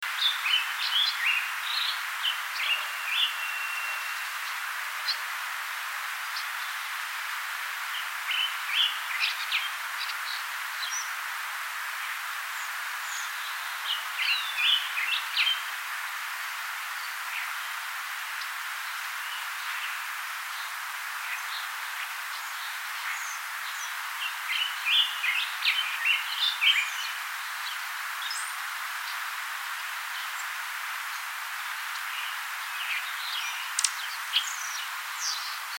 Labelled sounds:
Black-headed Grosbeak (Pheucticus melanocephalus)
- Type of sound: song
- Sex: male
- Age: adult
- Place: 2310 North Wygant Street, North Portland, Multnomah County, Oregon, United States
- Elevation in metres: 60
- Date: 2019-05-02 08:09